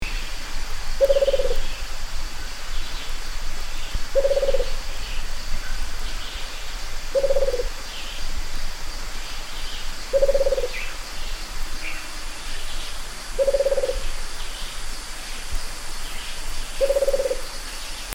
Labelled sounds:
Rufous-capped Motmot (Baryphthengus ruficapillus)
- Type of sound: song
- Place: Sitio Veravinha, Juquitiba, São Paulo, Brazil
- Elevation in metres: 575
- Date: 2009-11-28 15:30